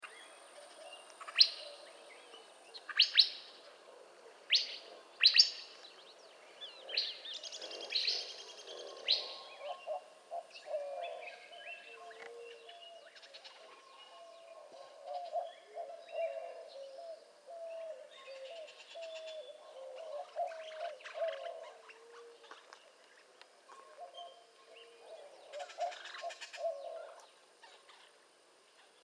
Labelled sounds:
Curve-billed Thrasher (Toxostoma curvirostre)
- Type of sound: call
- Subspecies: maculatum
- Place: Alamos, Sonora, Mexico
- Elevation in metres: 400
- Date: 2019-07-23 18:52